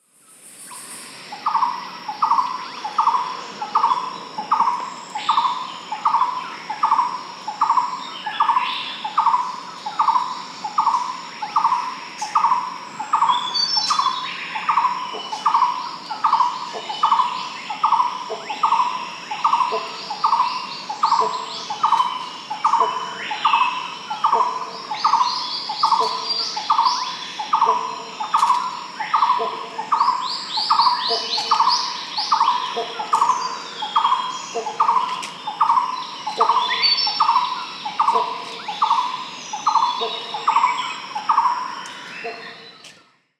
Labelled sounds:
Blue-throated Barbet (Psilopogon asiaticus)
- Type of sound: song
- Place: Kaeng Krachan National Park, KM 26-29, Phetchaburi, Thailand
- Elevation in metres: 900
- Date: 2016-04-22 09:00